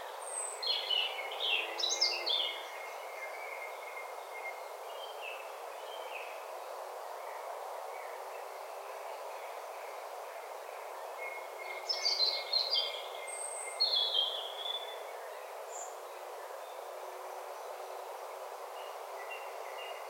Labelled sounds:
European Robin (Erithacus rubecula)
- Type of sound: song